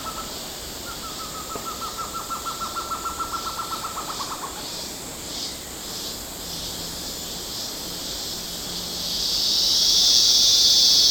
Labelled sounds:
White-tailed Trogon (Trogon chionurus)
- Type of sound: song